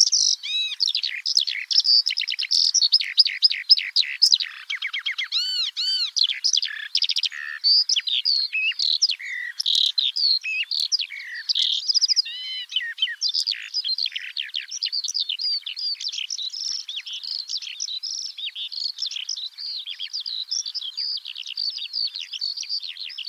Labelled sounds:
Eurasian Skylark (Alauda arvensis)
- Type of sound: song